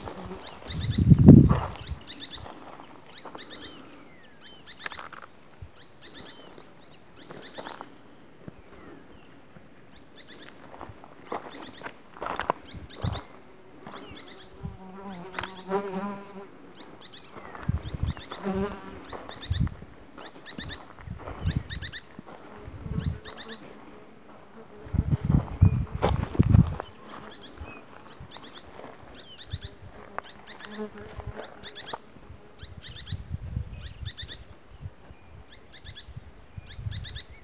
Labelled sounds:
Spix's Spinetail (Synallaxis spixi)
- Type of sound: song